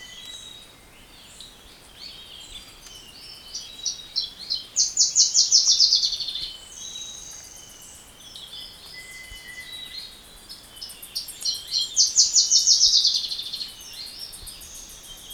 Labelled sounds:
Black-crested Warbler (Myiothlypis nigrocristata)
- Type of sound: song